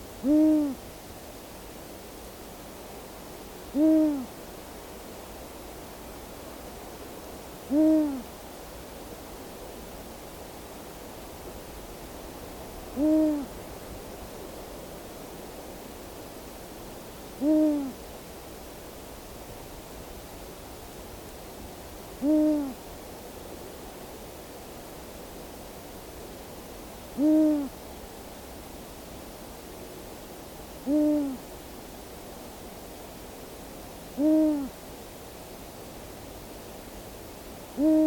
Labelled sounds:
Long-eared Owl (Asio otus)
- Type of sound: song